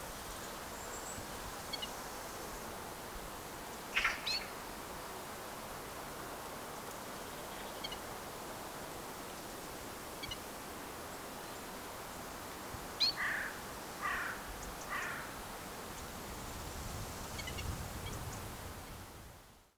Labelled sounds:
Citril Finch (Carduelis citrinella)
- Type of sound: call